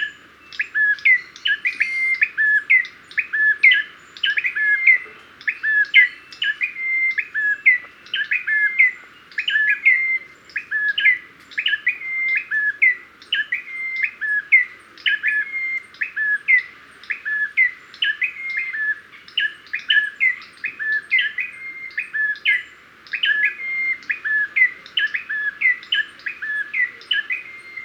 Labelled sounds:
Rufous-tailed Tailorbird (Orthotomus sericeus)
- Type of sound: song